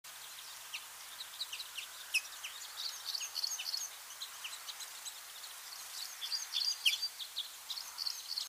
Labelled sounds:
Common Chaffinch (Fringilla coelebs)
- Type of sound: call
- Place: refugio de la serpiente, estepa, Sevilla, Andalucía, Spain
- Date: 2015-12-21